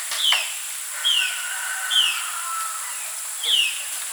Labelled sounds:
Violaceous Jay (Cyanocorax violaceus)
- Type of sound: call
- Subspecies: violaceus
- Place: Loreto Road, Napo, Ecuador
- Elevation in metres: 1000
- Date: 2012-04-02 14:25